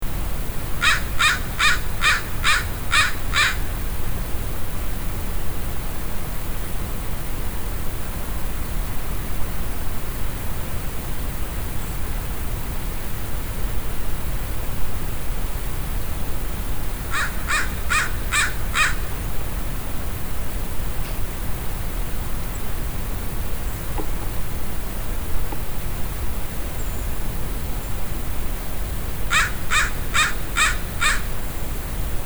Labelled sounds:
American Crow (Corvus brachyrhynchos)
- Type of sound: call
- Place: UBC campus, north shore, Vancouver, BC, Canada
- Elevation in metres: 50
- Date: 2009-07-27 5:45